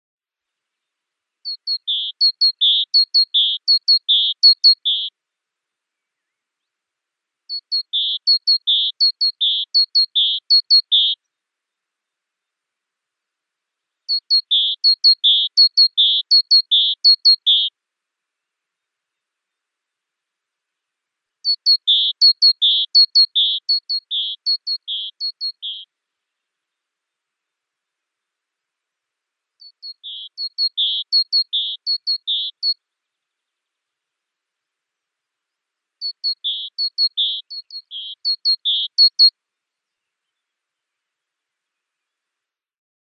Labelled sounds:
Great Tit (Parus major)
- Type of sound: song
- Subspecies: major
- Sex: male
- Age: adult
- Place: Gmina Lutowiska (near Tarnawa Niżna), Powiat bieszczadzki, Podkarpackie, Poland
- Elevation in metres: 700
- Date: 2011-04-01 17:00